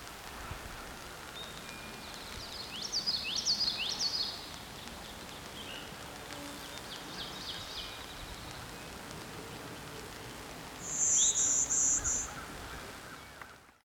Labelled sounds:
Golden-winged Warbler (Vermivora chrysoptera)
- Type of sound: song